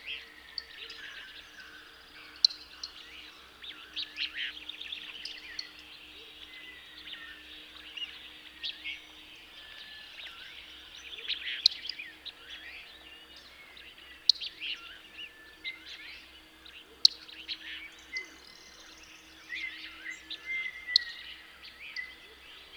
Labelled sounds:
Fork-tailed Flycatcher (Tyrannus savana)
- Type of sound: call